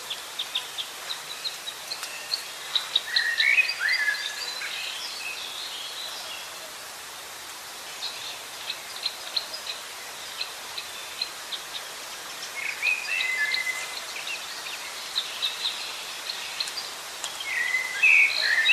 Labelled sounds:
Red Crossbill (Loxia curvirostra)